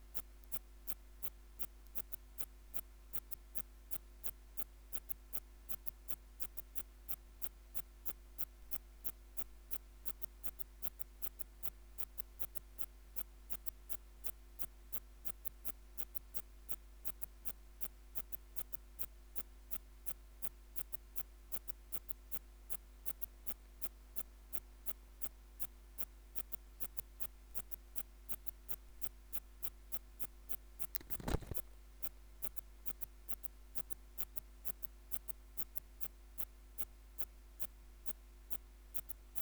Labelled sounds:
Sickle-bearing Bush-cricket (Phaneroptera falcata)